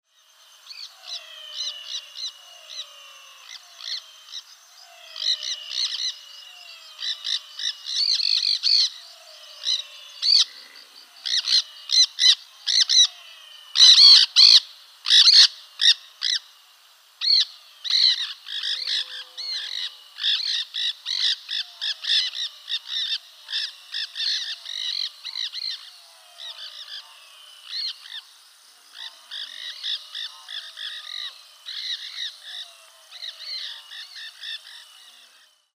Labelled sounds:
Nanday Parakeet (Aratinga nenday)
- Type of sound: song
- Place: Estancia 11 de Junio, Hayes, Paraguay
- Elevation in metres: 11
- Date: 2000-04-29